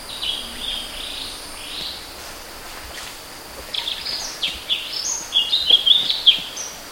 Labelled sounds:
Orange-bellied Leafbird (Chloropsis hardwickii)
- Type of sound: song
- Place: Fraser's Hill, Pahang, Malaysia
- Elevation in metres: 1200
- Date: 2013-09-12 11:30